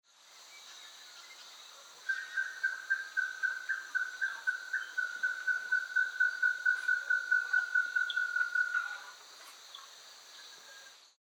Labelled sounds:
Yellow-throated Tinkerbird (Pogoniulus subsulphureus)
- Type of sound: song
- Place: Kirimia, Semuliki National Park, Bundibugyo, Western Region, Uganda
- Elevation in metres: 700
- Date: 2015-03-07 08:33